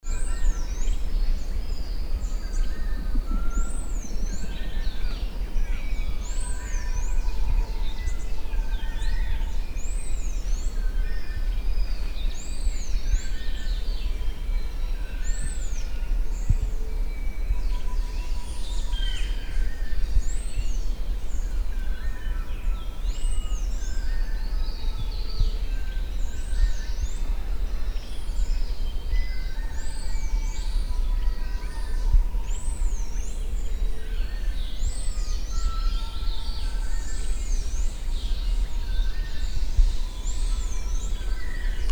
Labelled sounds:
Azure-rumped Tanager (Poecilostreptus cabanisi)
- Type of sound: song
- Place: Canada Honda, El Tiunfo Biosphere Reserve, Chiapas, Mexico
- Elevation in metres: 1450
- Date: 2009-03-29 06:50